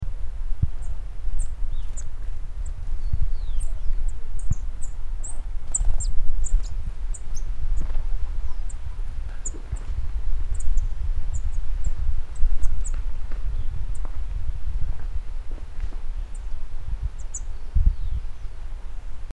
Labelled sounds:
Masked Flowerpiercer (Diglossa cyanea)
- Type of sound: call
- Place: Jardin, Antioquia, Colombia
- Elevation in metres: 3100
- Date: 2008-02-09 10:30
- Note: For the record!